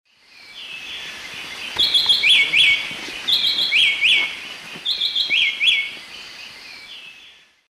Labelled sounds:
White-breasted Wood Wren (Henicorhina leucosticta)
- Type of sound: song
- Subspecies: hauxwelli
- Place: Napo: km 11.6 Narupa-Loreto road, Ecuador
- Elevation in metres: 1200